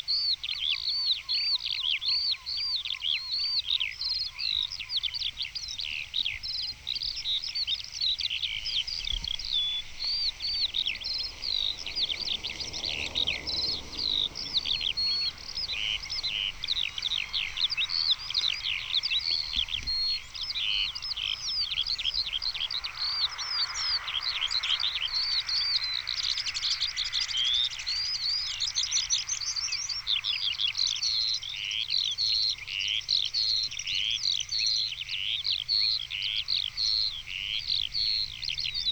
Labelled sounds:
Eurasian Skylark (Alauda arvensis)
- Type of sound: song